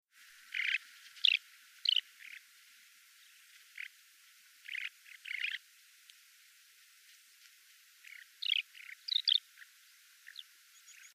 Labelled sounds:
Eurasian Skylark (Alauda arvensis)
- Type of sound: call
- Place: Kråks skjutfält, Karlsborg, Västergötland, Sweden
- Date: 2008-09-14